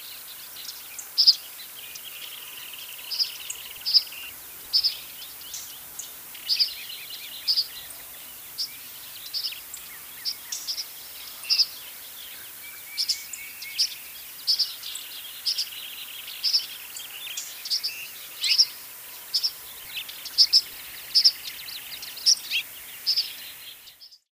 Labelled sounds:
Tree Swallow (Tachycineta bicolor)
- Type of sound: flight call